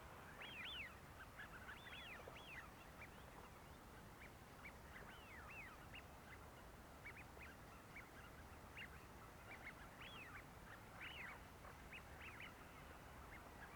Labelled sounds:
Eurasian Wigeon (Mareca penelope)
- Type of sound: call